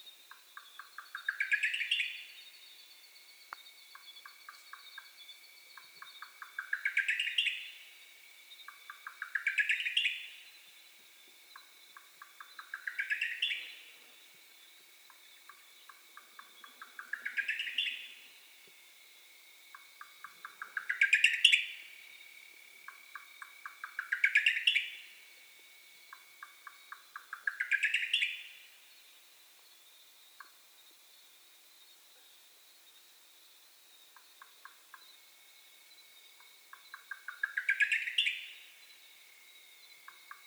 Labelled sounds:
Buff-collared Nightjar (Antrostomus ridgwayi)
- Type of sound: song